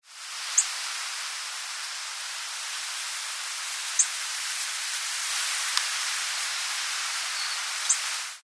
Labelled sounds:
Little Bunting (Emberiza pusilla)
- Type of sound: call
- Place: Pratas Island, Taiwan
- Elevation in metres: 1
- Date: 2010-11-06 08:22
- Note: Calling on the tree with Sony PCM-M10